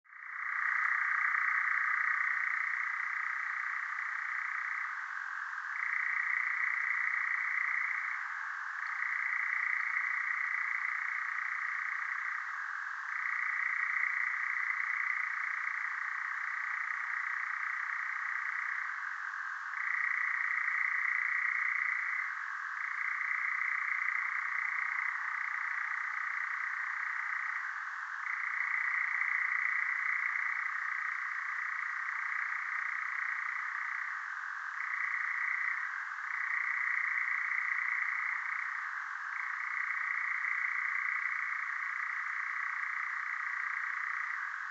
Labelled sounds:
European Nightjar (Caprimulgus europaeus)
- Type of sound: song
- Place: Võru vald, Võrumaa, Estonia
- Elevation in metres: 90
- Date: 2018-05-22 23:12